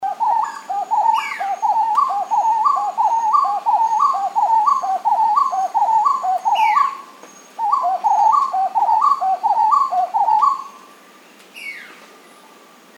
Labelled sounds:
Marbled Wood Quail (Odontophorus gujanensis)
- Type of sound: song
- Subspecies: marmoratus
- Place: RNA El Paujil, Serrania de las Quinchas, Santander, Colombia
- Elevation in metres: 280
- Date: 2007-12-01 06:14
- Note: First few notes chopped off. Not seen